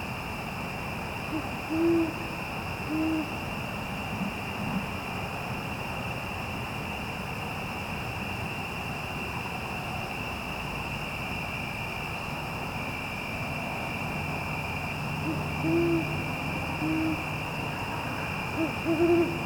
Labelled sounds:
Great Horned Owl (Bubo virginianus)
- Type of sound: call